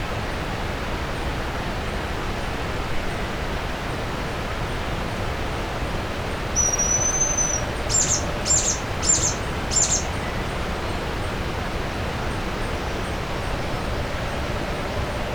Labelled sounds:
Maroon-belted Chat-Tyrant (Ochthoeca thoracica)
- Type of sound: song